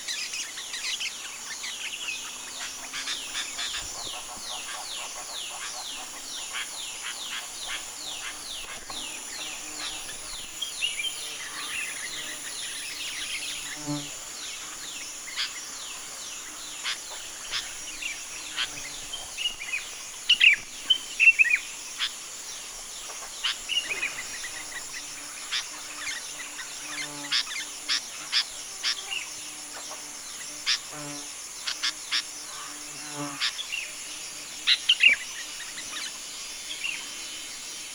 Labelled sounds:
Sooty-headed Bulbul (Pycnonotus aurigaster)